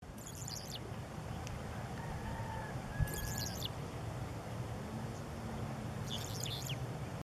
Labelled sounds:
Sun Lark (Galerida modesta)
- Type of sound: song
- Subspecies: modesta
- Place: Orodara, Kenedougou, Hauts-Bassins, Burkina Faso
- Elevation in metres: 550
- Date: 2018-11-25 06:45